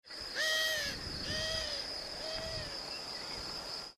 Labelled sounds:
Eurasian Collared Dove (Streptopelia decaocto)
- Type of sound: flight call
- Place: Briteiros (Santo Estêvão), Guimarães, Braga, Portugal
- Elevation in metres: 130
- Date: 2019-05-19 16:59